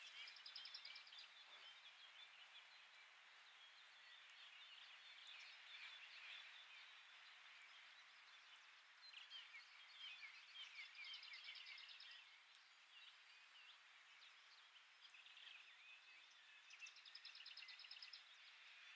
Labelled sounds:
Lesser Whitethroat (Curruca curruca)
- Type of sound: song
- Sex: male
- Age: adult
- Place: Fontainebrux, Jura, Bourgogne-Franche-Comté, France
- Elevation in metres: 200
- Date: 2022-04-26 08:00